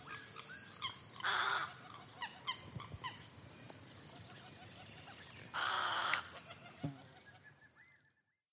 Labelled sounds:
Great Egret (Ardea alba)
- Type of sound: call
- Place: Reserva Ecológica de Guapi Açu (REGUA), RJ, Brazil
- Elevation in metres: 30
- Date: 2015-09-12 08:00